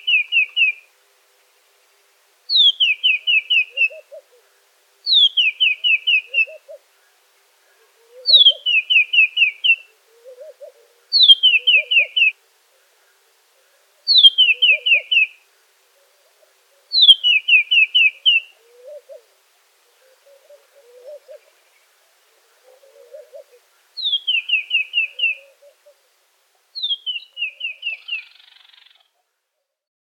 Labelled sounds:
White-browed Scrub Robin (Cercotrichas leucophrys)
- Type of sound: song